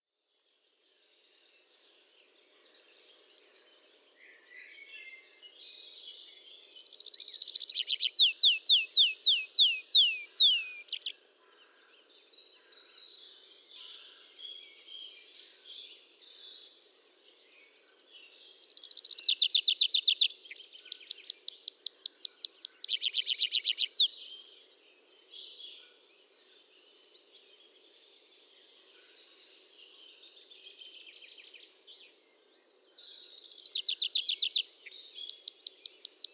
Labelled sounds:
Tree Pipit (Anthus trivialis)
- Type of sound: song
- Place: Barchem, Lochem, Gelderland, Netherlands
- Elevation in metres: 20
- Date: 2011-05-21 08:00